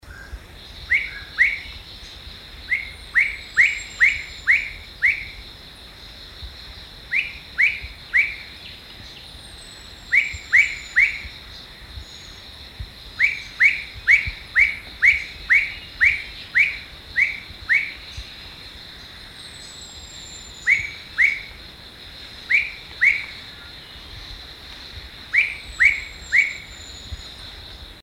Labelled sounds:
Makira Honeyeater (Meliarchus sclateri)
- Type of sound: call
- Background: Micropsittacus finschii? (call)
- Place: Baranaigasi Ridge, Makira, Solomon Islands
- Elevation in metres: 900
- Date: 2006-11-30 05:45
- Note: Not seen. Tape ref. B 114-120